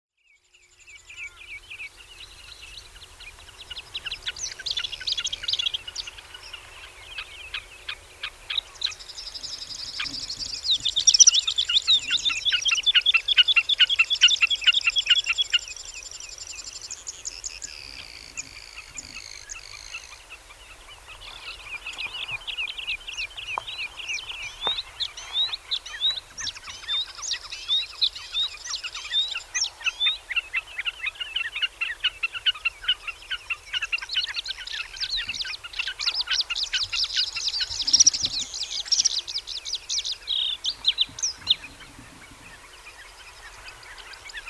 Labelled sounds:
Common Snipe (Gallinago gallinago)
- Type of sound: call, tic-toc
- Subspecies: gallinago
- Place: Ugolnye Kopi, Anadyrskiy rayon, Chukotskiy, Russian Federation
- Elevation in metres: 20
- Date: 2017-06-07 08:30
- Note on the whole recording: Wet tundra with many breeding waterbirds west of the ruin military city